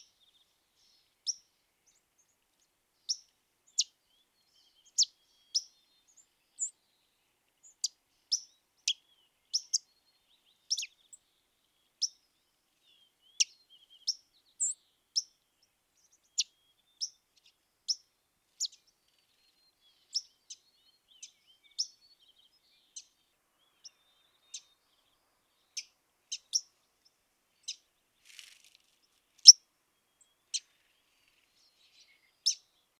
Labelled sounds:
Slate-colored Fox Sparrow (Passerella schistacea)